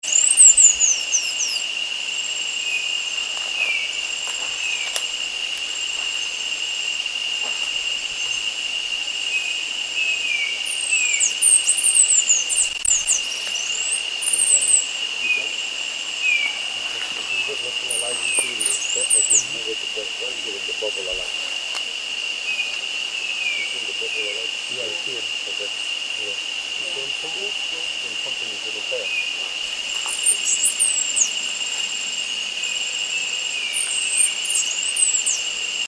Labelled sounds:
Band-tailed Barbthroat (Threnetes ruckeri)
- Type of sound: song
- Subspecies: ventosus
- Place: Bosque del Rio Tigre Lodge, Osa Peninsula, Costa Rica
- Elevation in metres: 130
- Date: 2014-01-20 10:30